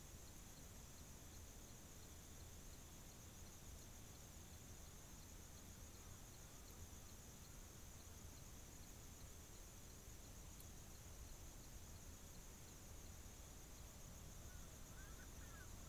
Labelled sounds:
Giant Snipe (Gallinago undulata)
- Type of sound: display song, winnowing
- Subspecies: undulata
- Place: Savane Tour de l'île, Matoury, French Guiana
- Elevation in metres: 10
- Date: 2020-11-11 04:00